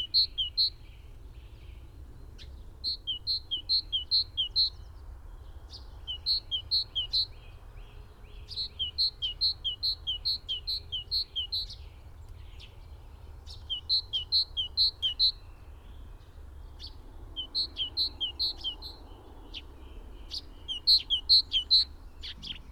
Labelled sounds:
Great Tit (Parus major)
- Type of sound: call